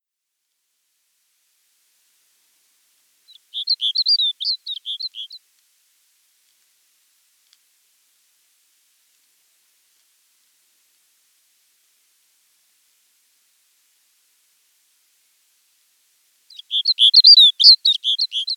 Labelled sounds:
Snow Bunting (Plectrophenax nivalis)
- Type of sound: song
- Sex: male
- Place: Sorsele, Västerbottens län, Sweden
- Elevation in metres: 1100
- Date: 2016-06-15 15:00